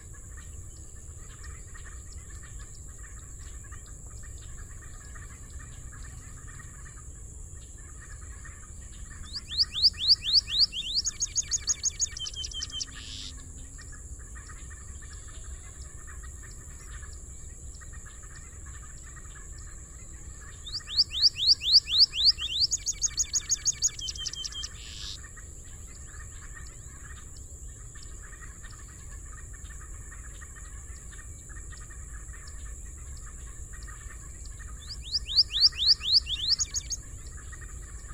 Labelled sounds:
Morelet's Seedeater (Sporophila morelleti)
- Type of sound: song